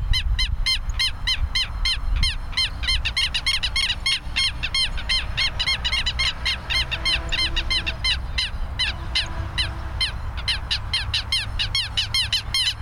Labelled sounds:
Southern Lapwing (Vanellus chilensis)
- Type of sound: song